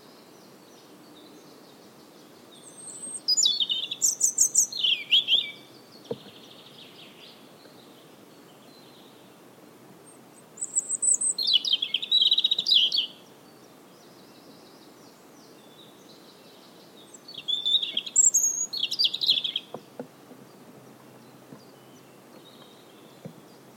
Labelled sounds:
European Robin (Erithacus rubecula)
- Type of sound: song